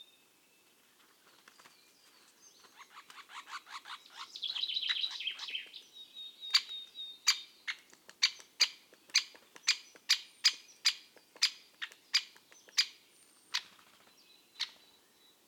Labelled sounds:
Great Spotted Woodpecker (Dendrocopos major)
- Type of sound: alarm call, drumming
- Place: Gemeinde Micheldorf (near Micheldorf), Sankt Veit an der Glan District, Carinthia, Austria
- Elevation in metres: 1200
- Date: 2022-04-18 07:00
- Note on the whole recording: Streit mehrerer Buntspechte